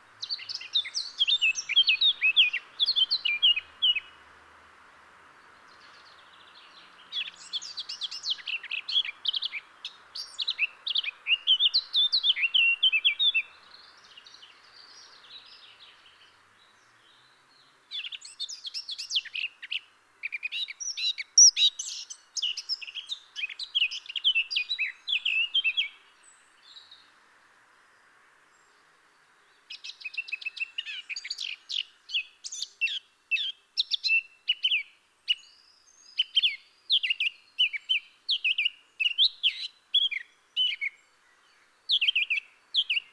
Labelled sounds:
Eurasian Blackcap (Sylvia atricapilla)
- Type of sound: song